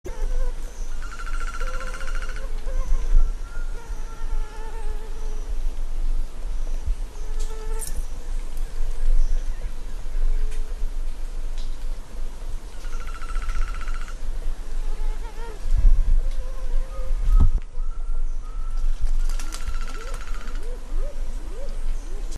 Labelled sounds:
Sunbittern (Eurypyga helias)
- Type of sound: song
- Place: Parque Estadual do Cantão, Caseara, Tocantins, Brazil
- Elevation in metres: 170
- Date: 2005-10-13 11:00